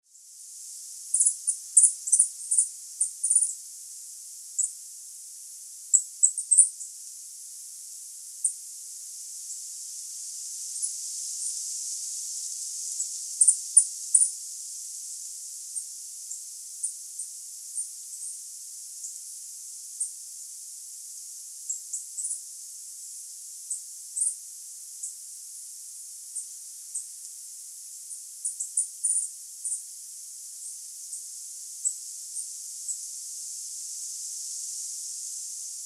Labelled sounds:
Pearled Treerunner (Margarornis squamiger)
- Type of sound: song
- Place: PN Munchique, Cauca, Colombia
- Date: 2006-12-04